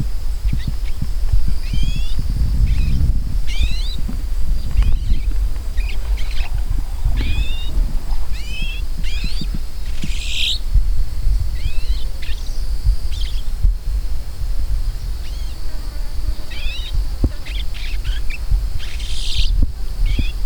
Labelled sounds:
Pine Siskin (Spinus pinus)
- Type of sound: flight call